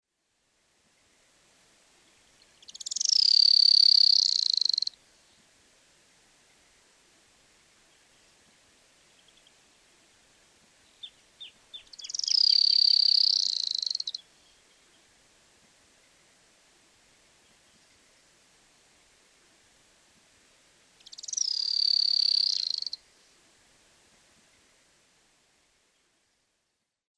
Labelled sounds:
Short-billed Canastero (Asthenes baeri)
- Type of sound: song
- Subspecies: baeri
- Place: Bajos Submeridionales (alrededores Laguna ElPalmar), La Ciguena, Vera, Santa Fe, Argentina